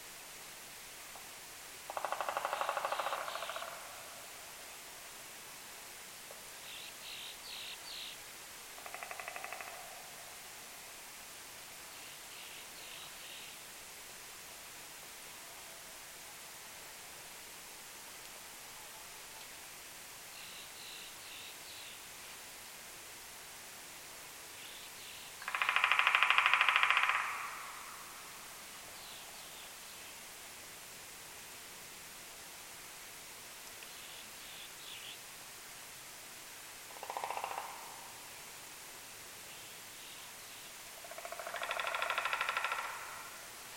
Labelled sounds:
Eurasian Three-toed Woodpecker (Picoides tridactylus)
- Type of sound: song